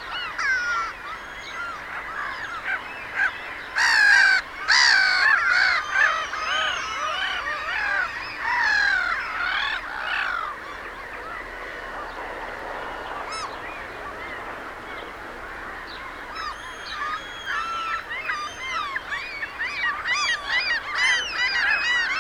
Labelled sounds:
Common Gull (Larus canus)
- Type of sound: call